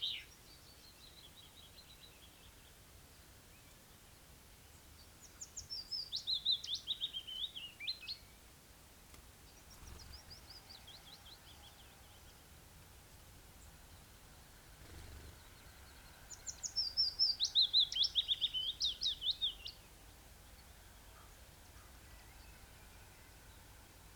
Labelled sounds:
Willow Warbler (Phylloscopus trochilus)
- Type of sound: song